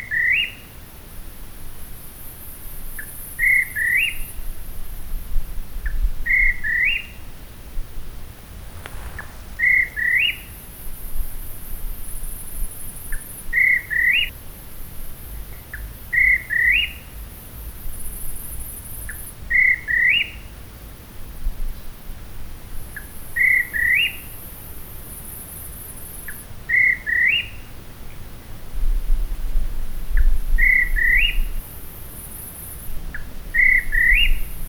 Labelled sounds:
Dusky Nightjar (Antrostomus saturatus)
- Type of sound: song